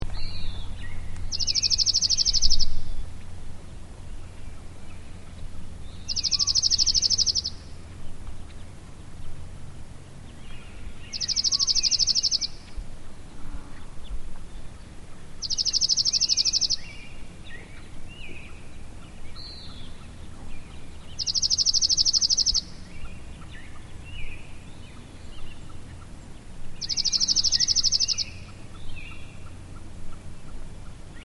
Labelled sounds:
Dark-eyed Junco (Junco hyemalis)
- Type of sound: song
- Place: Carman Valley, Sierra County, California, United States
- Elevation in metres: 1500
- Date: 2012-06-19 07:07